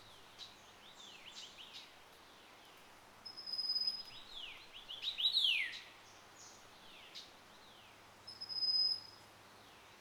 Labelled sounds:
Rufous-faced Warbler (Abroscopus albogularis)